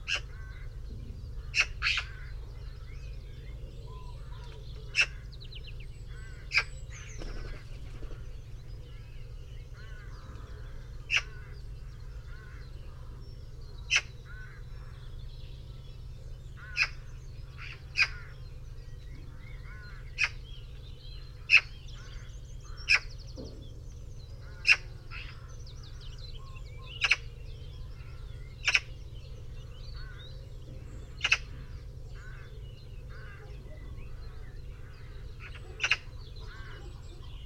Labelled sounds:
Eurasian Magpie (Pica pica)
- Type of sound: call